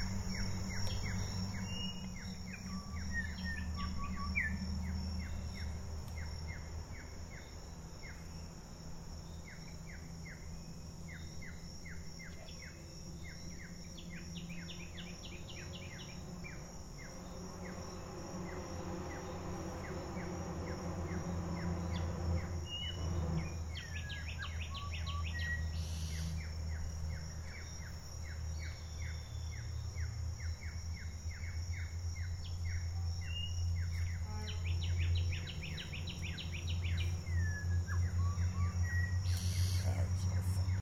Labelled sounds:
Antioquia Wren (Thryophilus sernai)
- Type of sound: song